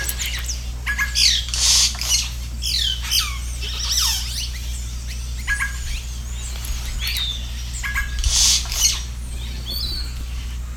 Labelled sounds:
Yellow-rumped Cacique (Cacicus cela)
- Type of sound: call
- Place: Sacha Lodge, Sucumbios, Ecuador
- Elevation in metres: 240
- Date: 2019-01-22 12:50
- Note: Several active nests were just above my position. Six adults were in the area. Tropical rain forest